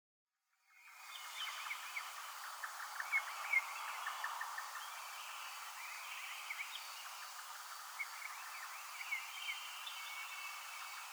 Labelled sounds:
Black-breasted Thrush (Turdus dissimilis)
- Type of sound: song
- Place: Heilongtan Park, Lijiang, Yunnan, China
- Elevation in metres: 2400
- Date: 2021-07-10 06:30